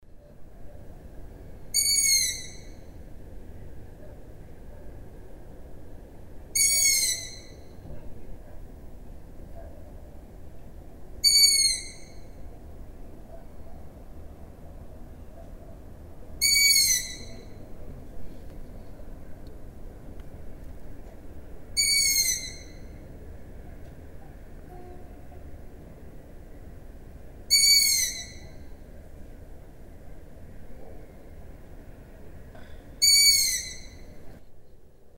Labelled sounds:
Long-eared Owl (Asio otus)
- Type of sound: begging call
- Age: juvenile
- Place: Subotica, Severnobački okrug, Vojvodina, Serbia
- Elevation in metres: 110
- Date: 2017-06-19 22:00